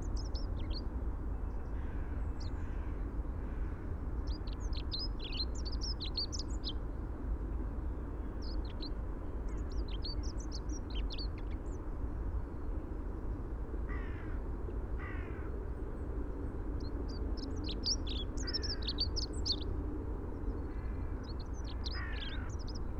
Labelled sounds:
Dunnock (Prunella modularis)